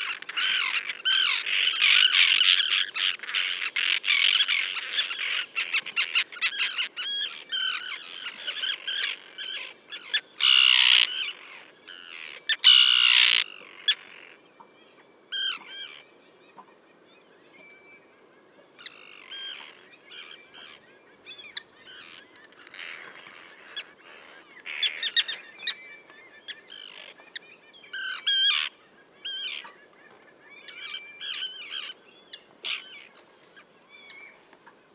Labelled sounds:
Common Tern (Sterna hirundo)